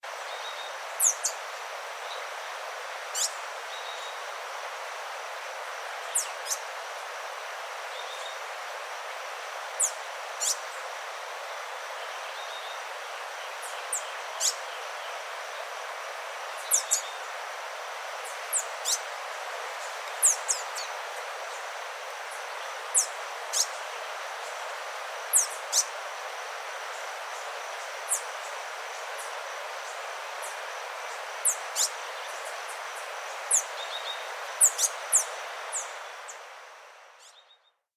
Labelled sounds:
Green-headed Tanager (Tangara seledon)
- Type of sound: call
- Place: Fazenda Angelim, Ubatuba SP, Brazil
- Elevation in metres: 60
- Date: 2016-09-03 09:00